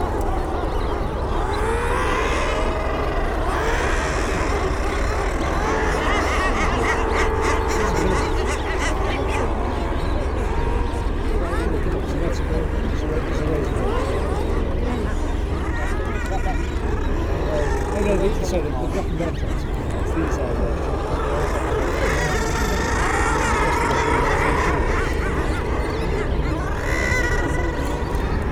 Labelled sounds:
Common Murre (Uria aalge)